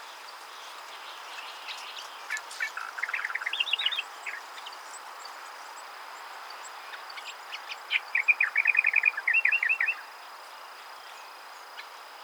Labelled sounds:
Lesser Swamp Warbler (Acrocephalus gracilirostris)
- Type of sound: song